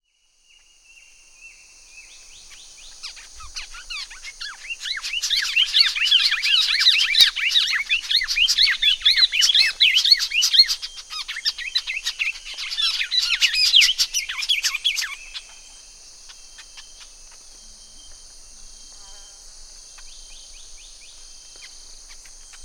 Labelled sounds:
Brown Tit-Babbler (Macronus striaticeps)
- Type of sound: song
- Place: PICOP, Philippines
- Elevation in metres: 150